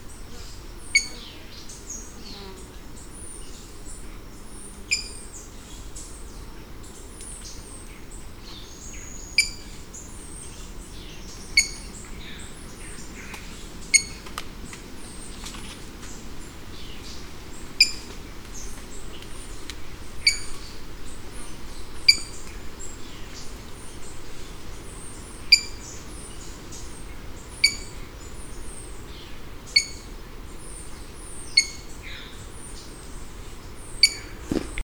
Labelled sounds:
White-bellied Tody-Tyrant (Hemitriccus griseipectus)
- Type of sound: call